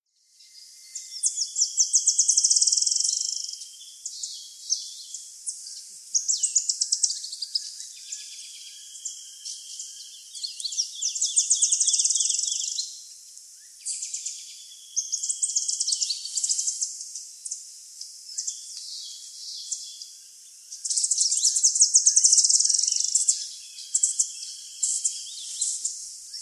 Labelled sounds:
Chestnut-shouldered Antwren (Euchrepomis humeralis)
- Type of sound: song
- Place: Amazon Manu Lodge, Madre de Dios, Peru
- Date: 2009-07-26 08:30
- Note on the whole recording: ID certainty 100%. (Archiv. tape 544 side A track 167 seq. B)